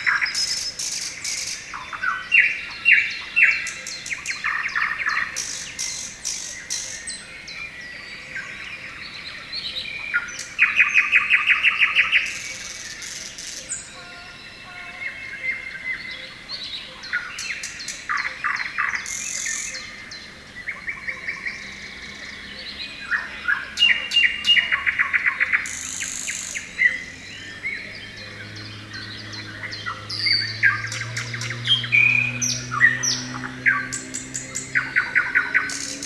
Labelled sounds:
Thrush Nightingale (Luscinia luscinia)
- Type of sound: song